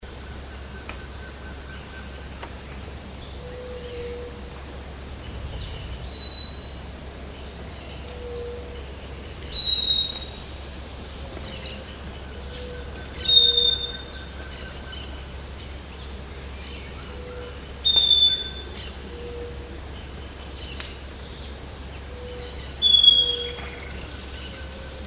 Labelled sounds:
Southern Nightingale-Wren (Microcerculus marginatus)
- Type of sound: song
- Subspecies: taeniatus
- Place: Manabí: Reserva Lalo Loor, stream, Ecuador
- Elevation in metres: 75
- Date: 2023-10-23 08:09
- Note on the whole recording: Dry forest. Different individual from 10 minutes ago